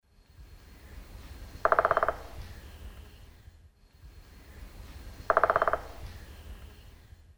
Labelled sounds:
Crimson-bellied Woodpecker (Campephilus haematogaster)
- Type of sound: drum
- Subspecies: haematogaster
- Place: Napo: km 35 Narupa-Loreto road, Ecuador
- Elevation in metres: 1080
- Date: 1996-09-24